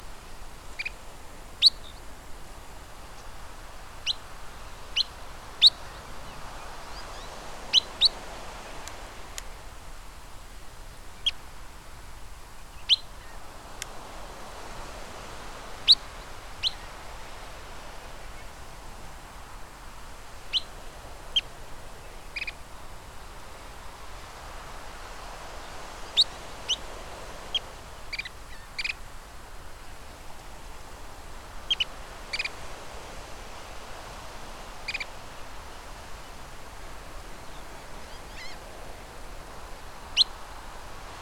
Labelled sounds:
Wilson's Plover (Charadrius wilsonia)
- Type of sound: call
- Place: Peninsula de Araya, Sucre, Venezuela
- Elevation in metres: 0
- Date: 2003-07-28 09:00
- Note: ID certainty 100%. (Archiv. tape 172 side B track 34 seq. A)